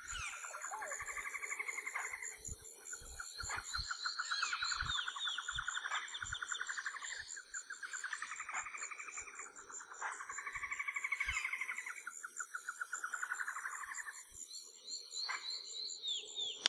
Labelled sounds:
Black-headed Trogon (Trogon melanocephalus)
- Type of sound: song